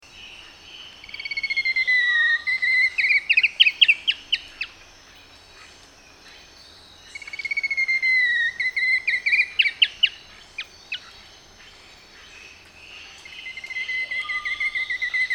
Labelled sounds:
Tschudi's Woodcreeper (Xiphorhynchus chunchotambo)
- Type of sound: song
- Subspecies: napensis
- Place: Jatun Sacha Biological Station, Napo, Ecuador
- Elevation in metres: 420
- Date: 2012-12-14 06:00
- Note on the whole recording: natural vocalization; song from a bird at dawn in old secondary growth, approaching primary forest in its avian characteristics. This bird was singing from the side of a large trunk, about 6m off the ground. There was a second individual of the same species somewhere in the distance, and this bird would sing much more strongly when the other one gave the occasional single noted whistle call (not audible in this cut)